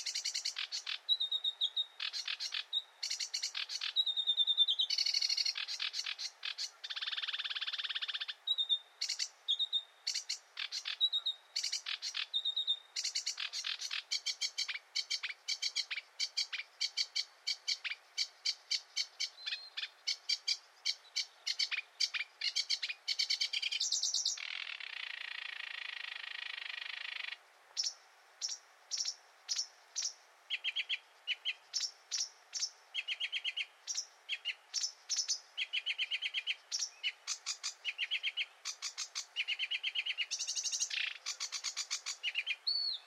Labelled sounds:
Sedge Warbler (Acrocephalus schoenobaenus)
- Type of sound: song